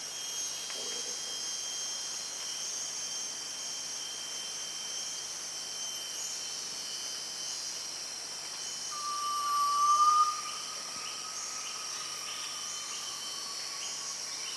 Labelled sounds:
Garnet Pitta (Erythropitta granatina)
- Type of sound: song